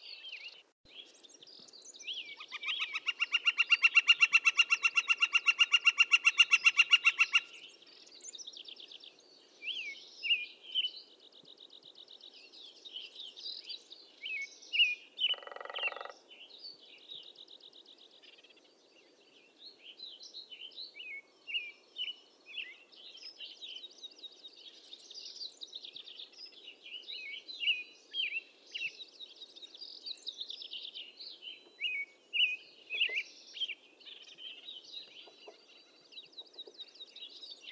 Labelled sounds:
Northern Flicker (Colaptes auratus)